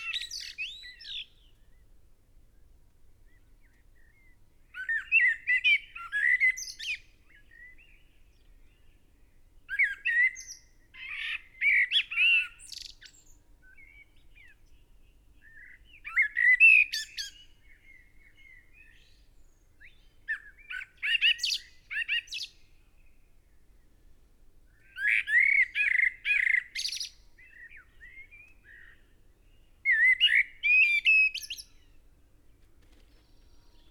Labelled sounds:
Common Blackbird (Turdus merula)
- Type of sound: song